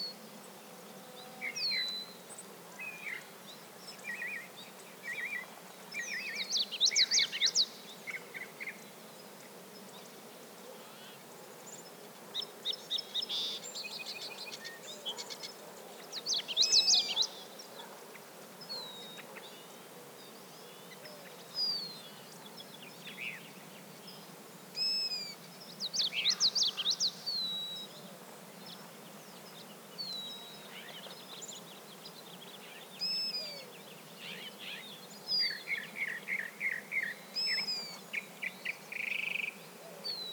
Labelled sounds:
Common Yellowthroat (Geothlypis trichas)
- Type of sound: song